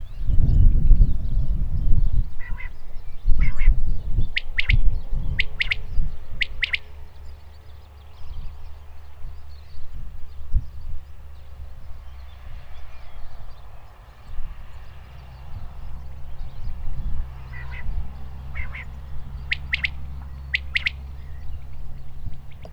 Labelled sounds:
Common Quail (Coturnix coturnix)
- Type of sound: song
- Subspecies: conturbans
- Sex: male
- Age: adult
- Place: Regatos, Angra do Heroísmo, Portugal
- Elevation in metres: 220
- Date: 2023-07-13 17:33